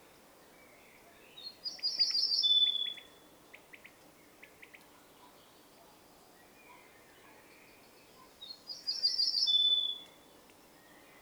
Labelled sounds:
Ortolan Bunting (Emberiza hortulana)
- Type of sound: song